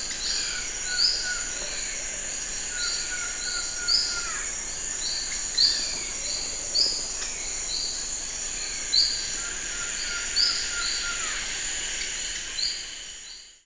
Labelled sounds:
Plain-winged Antshrike (Thamnophilus schistaceus)
- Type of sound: song